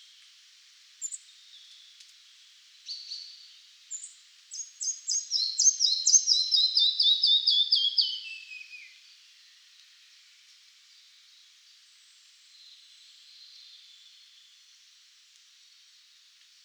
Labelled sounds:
Red-breasted Flycatcher (Ficedula parva)